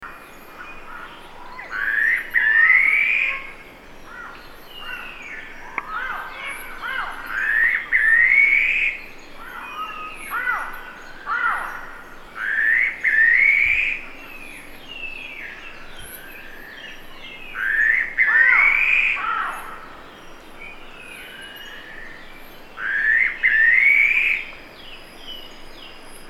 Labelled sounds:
Black-faced Pitta (Pitta anerythra)
- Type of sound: song
- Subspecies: anerythra
- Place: Isabel Island - 500m sw of Tiratonga village, Solomon Islands
- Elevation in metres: 500
- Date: 2015-09-22 06:21
- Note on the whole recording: This individual was vocalizing for at least the first hour , starting as it got light, and in response to XC284258 in an adjacent territory. Same bird as XC284268